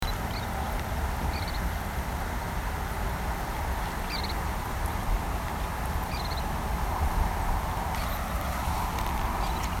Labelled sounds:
Chestnut-collared Longspur (Calcarius ornatus)
- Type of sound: flight call
- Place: Griffith Park (near Los Angeles), Los Angeles County, California, United States
- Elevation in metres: 300
- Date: 2022-10-23 08:30